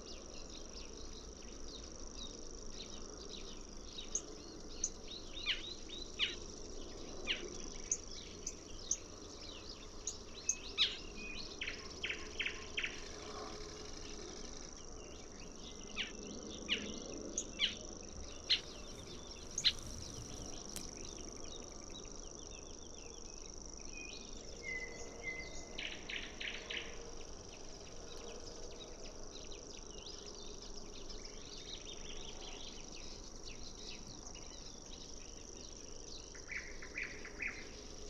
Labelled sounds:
Marsh Warbler (Acrocephalus palustris)